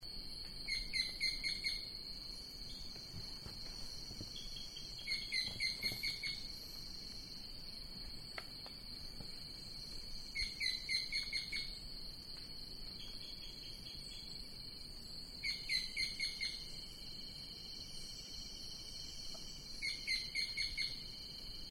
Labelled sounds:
Western Woodhaunter (Automolus virgatus)
- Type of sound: song
- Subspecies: cordobae
- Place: RNA Arrierito Antioqueno, Anori, Antioquia, Colombia
- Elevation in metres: 1650
- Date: 2012-04-23 17:00
- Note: Natural